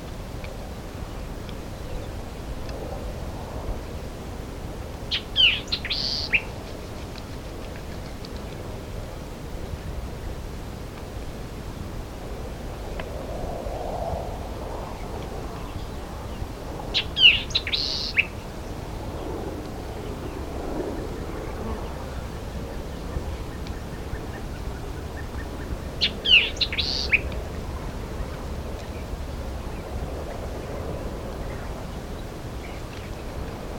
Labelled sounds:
White-eyed Vireo (Vireo griseus)
- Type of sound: song